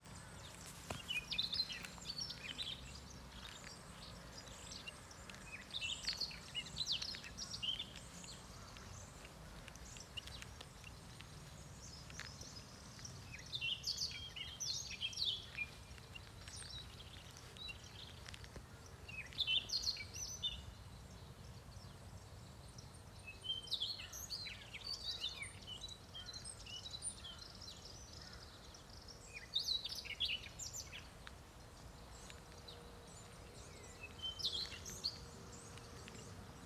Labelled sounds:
Siberian Rubythroat (Calliope calliope)
- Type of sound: song
- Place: Yaozigou, Xining, Qinghai, China
- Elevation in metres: 2800
- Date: 2022-07-18 8:34